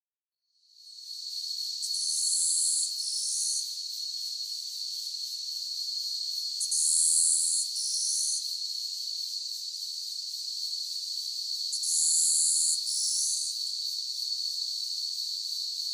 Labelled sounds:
Orange-billed Sparrow (Arremon aurantiirostris)
- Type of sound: song
- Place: Reserva Entreaguas, Coello - Cocora, Ibagué, Tolima, Colombia
- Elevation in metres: 1200
- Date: 2017-07-13 08:35